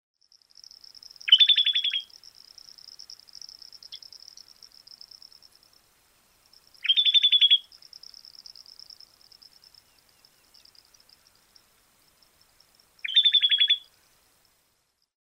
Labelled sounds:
Scarlet-headed Blackbird (Amblyramphus holosericeus)
- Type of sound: song
- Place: Estancia El Potrero (La Zanja), Gualeguaychu, Entre Rios, Argentina